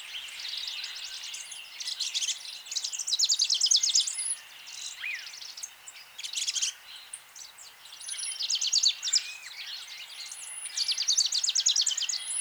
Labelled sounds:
Chipping Sparrow (Spizella passerina)